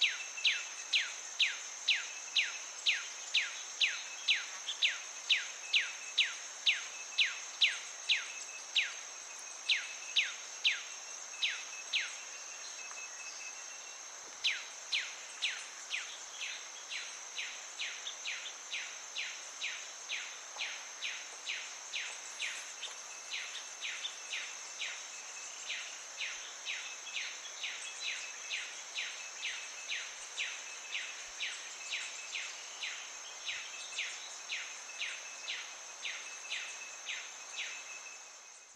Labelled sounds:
Red-eyed Puffback (Dryoscopus senegalensis)
- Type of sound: song